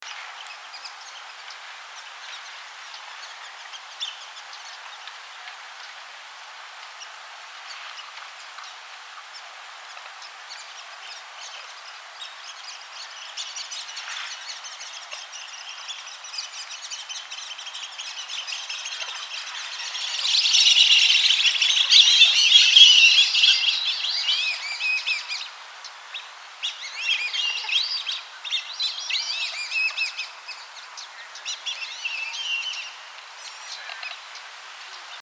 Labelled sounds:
Black-bellied Whistling Duck (Dendrocygna autumnalis)
- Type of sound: call
- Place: Circle B Bar Reserve, Lakeland, Polk County, Florida, United States
- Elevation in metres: 30
- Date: 2019-01-14 12:35
- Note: Recording amplified. High pass filter used. Flock calling and then flushing